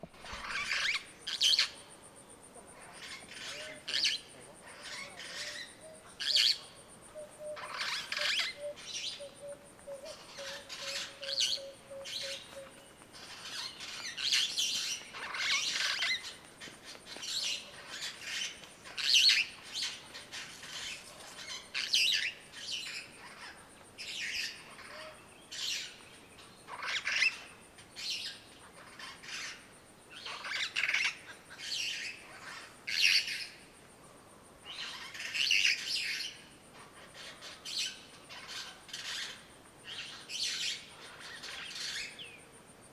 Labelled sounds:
Long-tailed Glossy Starling (Lamprotornis caudatus)
- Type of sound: call
- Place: Kataba1 (near Kabadio), Bignona, Ziguinchor Region, Senegal
- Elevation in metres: 10
- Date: 2023-12-13 11:00